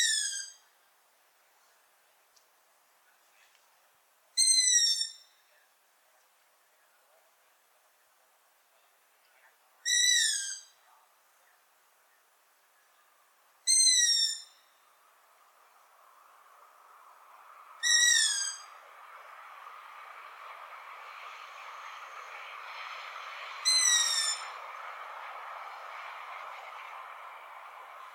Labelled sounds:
Long-eared Owl (Asio otus)
- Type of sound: begging call